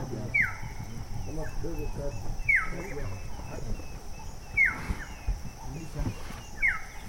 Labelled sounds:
Black-headed Oriole (Oriolus larvatus)
- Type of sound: call
- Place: Manyoni, Singida, Tanzania
- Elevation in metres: 1400
- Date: 2014-06-17 09:00
- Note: Human voice in the background